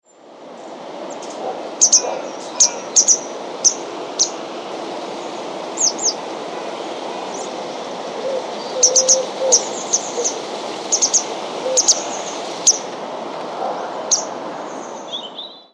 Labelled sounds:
Grey Wagtail (Motacilla cinerea)
- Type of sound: call, flight call
- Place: Camiño Paraxo Bertamiráns, Ames, Galicia, Spain
- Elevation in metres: 30
- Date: 2022-01-22 09:00
- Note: Slightly saturated record . Wildtronics pro mini stereo parabolic. Hpf 300 Hz